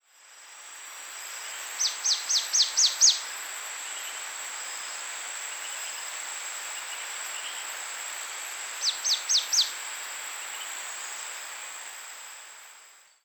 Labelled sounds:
Rufescent Prinia (Prinia rufescens)
- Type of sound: call
- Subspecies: extrema
- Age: adult
- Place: Kuala Trenggan, Malaysia
- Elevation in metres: 100
- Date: 2018-08-31 11:30